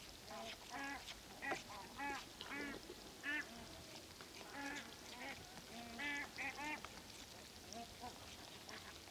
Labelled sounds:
Bar-headed Goose (Anser indicus)
- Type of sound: nocturnal flight call
- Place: Ögiy, Ulziit, Arkhangai, Mongolia
- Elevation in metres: 1300
- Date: 2022-09-09 06:00